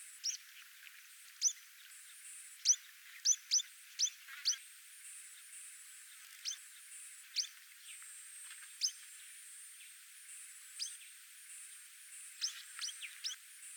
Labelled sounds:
Tawny-flanked Prinia (Prinia subflava)
- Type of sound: call
- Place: Arusha Region, Tanzania
- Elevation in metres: 1600
- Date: 2018-06-12 11:00
- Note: On the shore of the lake